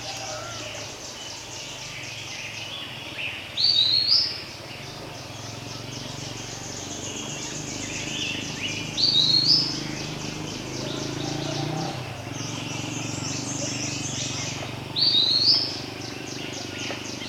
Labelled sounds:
Grey-headed Canary-flycatcher (Culicicapa ceylonensis)
- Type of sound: song